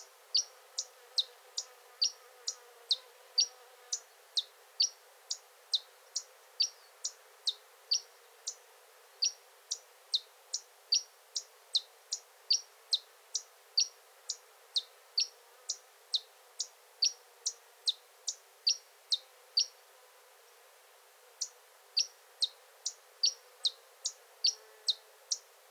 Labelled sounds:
White-vented Violetear (Colibri serrirostris)
- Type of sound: song